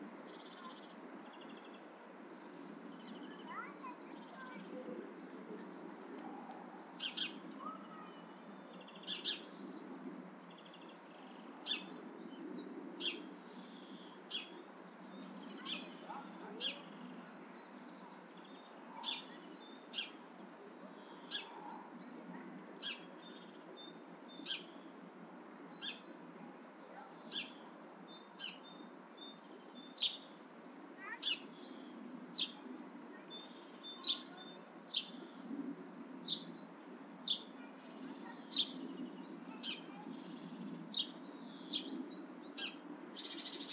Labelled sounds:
House Sparrow (Passer domesticus)
- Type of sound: call
- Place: Bobingen / Schwettinger -in Bayern, Germany
- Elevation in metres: 516
- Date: 2022-02-13